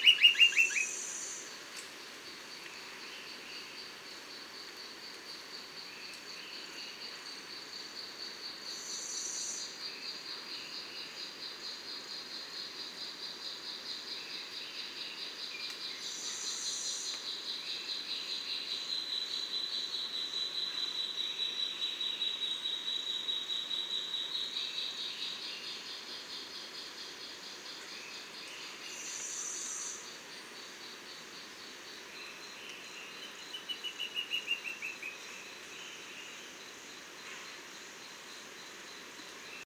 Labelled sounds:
Planalto Woodcreeper (Dendrocolaptes platyrostris)
- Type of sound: song